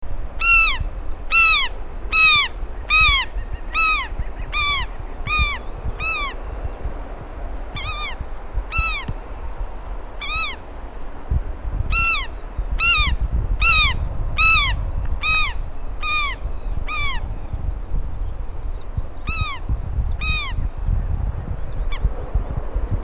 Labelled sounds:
Andean Gull (Chroicocephalus serranus)
- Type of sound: call
- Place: Lago Papallacta, Napo Province, Ecuador
- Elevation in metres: 3300
- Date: 2007-01-07 07:30
- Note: possibly scolding; adult (alternate plumage)